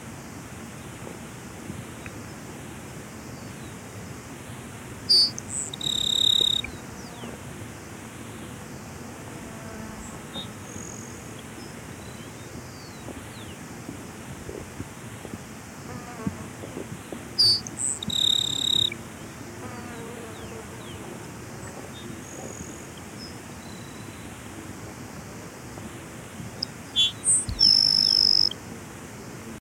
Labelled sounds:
Grassland Sparrow (Ammodramus humeralis)
- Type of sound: song